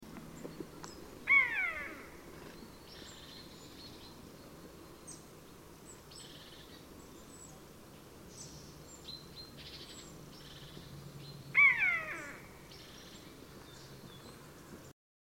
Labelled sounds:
Common Buzzard (Buteo buteo)
- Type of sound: call
- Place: Saint-Albin-de-Vaulserre, Isère, Auvergne-Rhône-Alpes, France
- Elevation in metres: 320
- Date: 2019-01-01 08:00